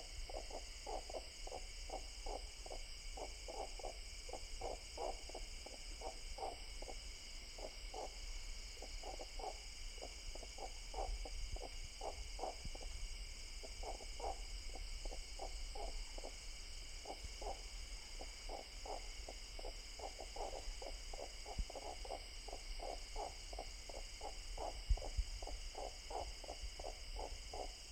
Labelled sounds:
Rote Boobook (Ninox rotiensis)
- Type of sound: song